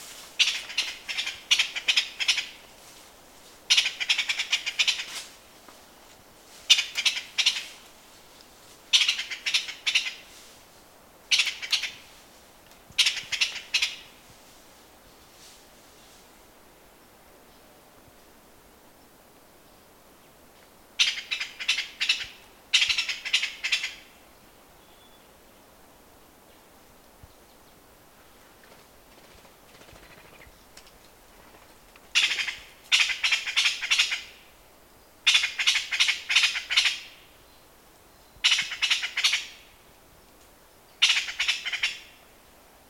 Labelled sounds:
Bay Woodpecker (Blythipicus pyrrhotis)
- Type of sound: call
- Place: KM21, Doi Angkhang, Chiang Mai, Thailand
- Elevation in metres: 1750
- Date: 2014-03-02 18:00
- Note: 2 birds chasing each other. Evergreen forest slope, below km 21, northeast of Ban Luang , at 1750m. Dusk